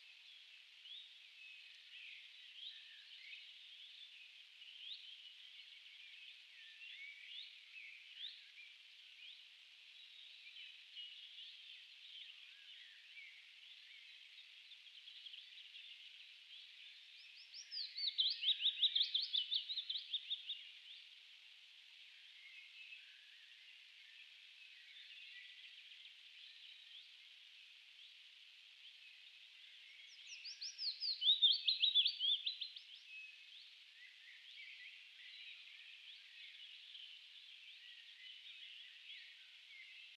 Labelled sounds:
Willow Warbler (Phylloscopus trochilus)
- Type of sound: song